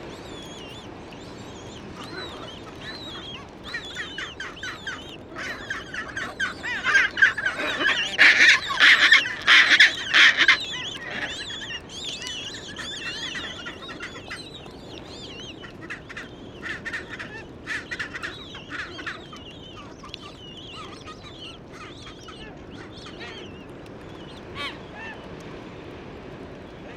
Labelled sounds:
Chinstrap Penguin (Pygoscelis antarcticus)
- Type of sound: call